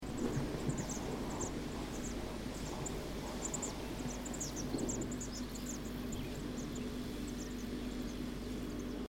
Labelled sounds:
Grassland Yellow Finch (Sicalis luteola)
- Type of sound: call
- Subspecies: luteola
- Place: Sweet Vale, Saint George, Barbados
- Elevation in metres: 220
- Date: 2019-08-25 10:30